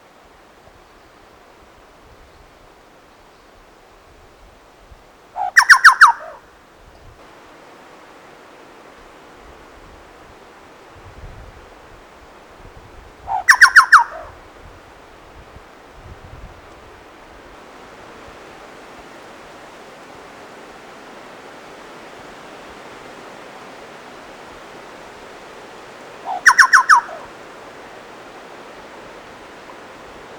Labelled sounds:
Chucao Tapaculo (Scelorchilus rubecula)
- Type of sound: song